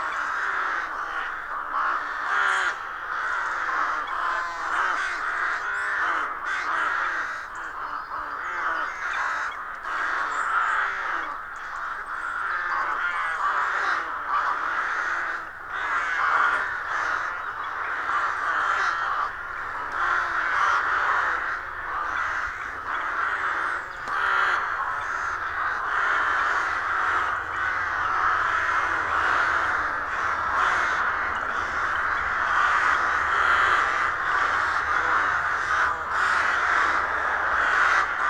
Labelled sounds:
Rook (Corvus frugilegus)
- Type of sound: call